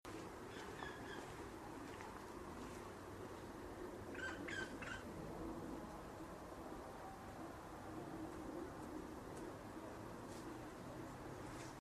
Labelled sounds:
European Green Woodpecker (Picus viridis)
- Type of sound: call
- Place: Heiligenberg (Heidelberg), Karlsruhe, Baden-Württemberg, Germany
- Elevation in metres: 440
- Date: 2019-07-07 17:26